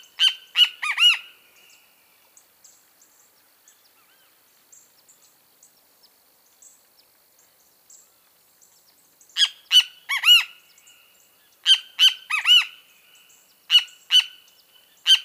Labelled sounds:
Great Kiskadee (Pitangus sulphuratus)
- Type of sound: call